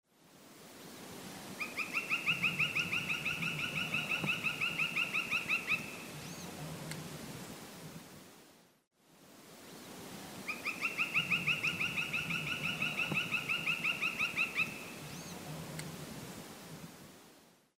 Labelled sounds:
Lineated Woodpecker (Dryocopus lineatus)
- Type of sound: song
- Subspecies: fuscipennis
- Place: Reserva Natural La Ceiba (Zapotillo - Loja) Cabeza de Toro, Ecuador
- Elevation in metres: 460
- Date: 2014-09-05 06:00
- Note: The same record repeat two times